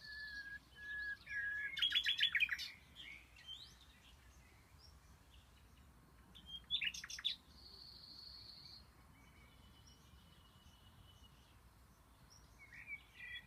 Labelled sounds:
Common Nightingale (Luscinia megarhynchos)
- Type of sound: song